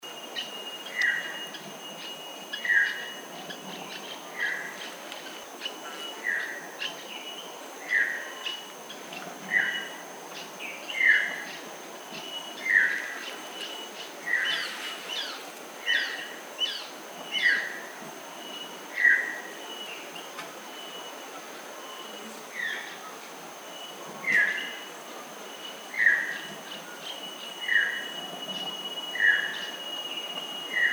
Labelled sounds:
Channel-billed Toucan (Ramphastos vitellinus)
- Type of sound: call
- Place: Pantiacolla Lodge, Madre de Dios, Peru
- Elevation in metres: 420
- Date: 2019-09-28 07:53